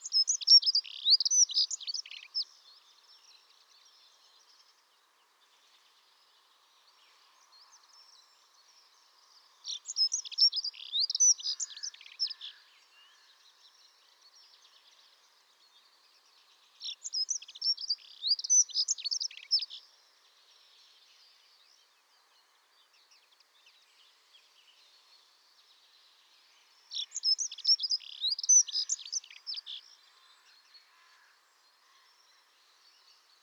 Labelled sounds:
Dunnock (Prunella modularis)
- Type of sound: song